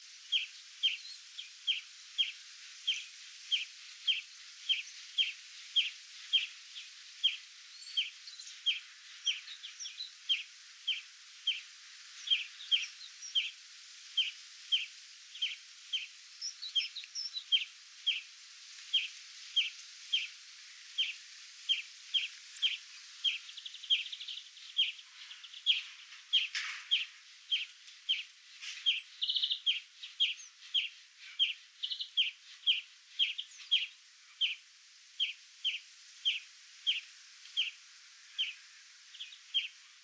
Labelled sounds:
European Greenfinch (Chloris chloris)
- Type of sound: begging call, call
- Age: juvenile
- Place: Straumsbukta SNI, Norway
- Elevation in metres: 10
- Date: 2017-09-08 16:30
- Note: 6-7 birds in a feeding party. Zoom H5 Telinga PRO-X stereo